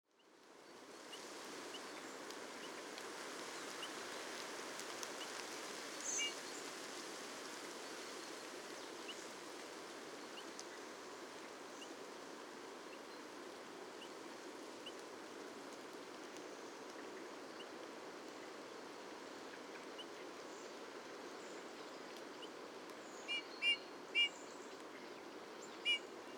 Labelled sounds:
Eurasian Bullfinch (Pyrrhula pyrrhula)
- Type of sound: call
- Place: ottenby, Öland, Sweden
- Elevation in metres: 0
- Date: 2016-10-20 10:54
- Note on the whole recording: Birds of eastern origin